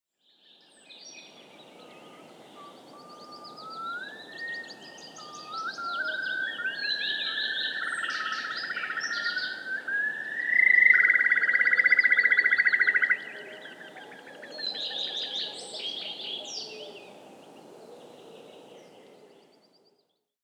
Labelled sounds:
Eurasian Whimbrel (Numenius phaeopus)
- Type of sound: song
- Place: Älvdalen Municipality, Dalarna County, Sweden
- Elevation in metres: 700
- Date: 2022-05-30 04:00